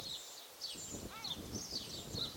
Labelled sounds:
Lesser Black-backed Gull (Larus fuscus)
- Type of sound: flight call
- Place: Augan, Morbihan, Bretagne, France
- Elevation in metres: 90
- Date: 2020-03-31 20:00